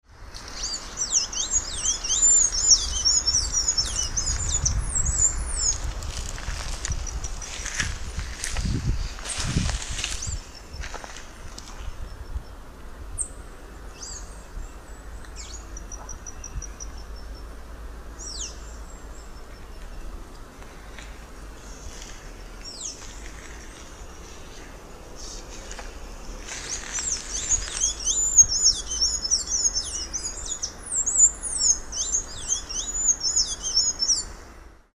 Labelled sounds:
Blue-grey Tanager (Thraupis episcopus)
- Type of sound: song
- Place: Machu Picchu, Cuzco, Peru
- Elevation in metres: 2500
- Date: 2011-11-06 17:00